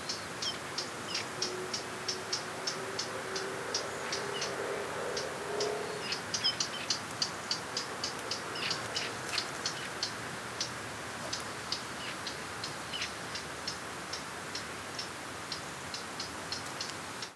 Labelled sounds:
Eurasian Blackcap (Sylvia atricapilla)
- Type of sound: call